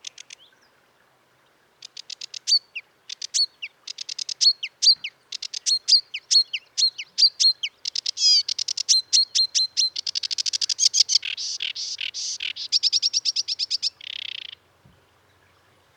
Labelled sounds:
Sedge Warbler (Acrocephalus schoenobaenus)
- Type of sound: song